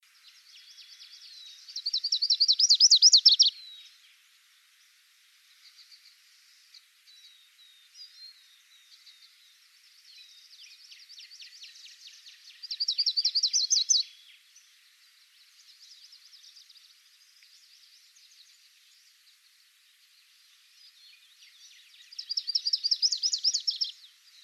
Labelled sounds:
Lucy's Warbler (Leiothlypis luciae)
- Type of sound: song
- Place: De Anza Trail, Tubac, Santa Cruz County, Arizona, United States
- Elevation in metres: 950
- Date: 2015-03-22 08:30